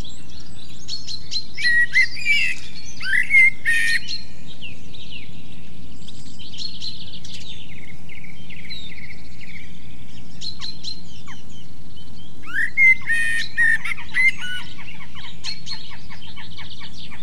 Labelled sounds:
Common Blackbird (Turdus merula)
- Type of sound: song